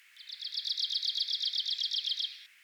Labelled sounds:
Arctic Warbler (Phylloscopus borealis)
- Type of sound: song
- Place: Rechka Mishiha village at Baikal Ringing Station, Tankhoy, Irkutsk, Russian Federation
- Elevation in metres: 461
- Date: 2018-05-30 04:50